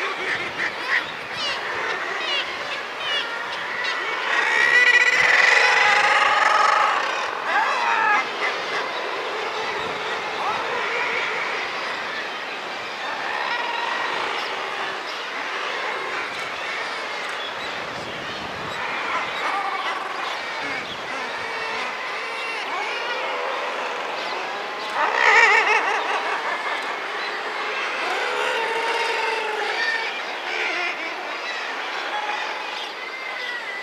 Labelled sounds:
Thick-billed Murre (Uria lomvia)